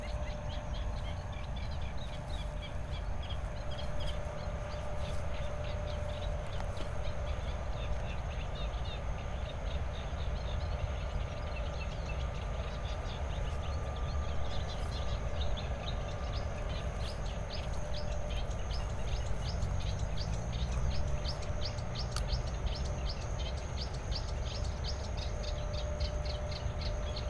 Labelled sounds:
Eurasian Reed Warbler (Acrocephalus scirpaceus)
- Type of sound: call, song
- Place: Tarragonès (near Vilaseca), Tarragona, Cataluña, Spain
- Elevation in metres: 20
- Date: 2020-06-29 09:30